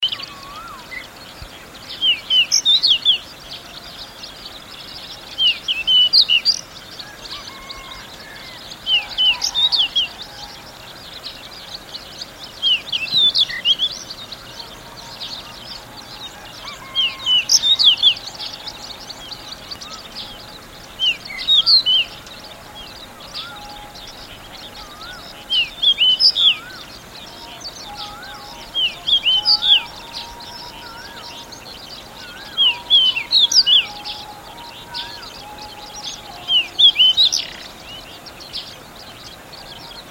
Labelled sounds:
Pied Bush Chat (Saxicola caprata)
- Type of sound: song
- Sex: male
- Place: Tambon Mae Ai, Amphoe Mae Ai, Chang Wat Chiang Mai, Thailand
- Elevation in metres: 480
- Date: 2016-03-16 07:30